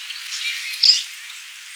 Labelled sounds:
Pallas's Leaf Warbler (Phylloscopus proregulus)
- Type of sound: call
- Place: Arrondissement de Montpellier (near Sète), Hérault, Occitanie, France
- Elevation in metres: 50
- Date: 2023-04-21 08:00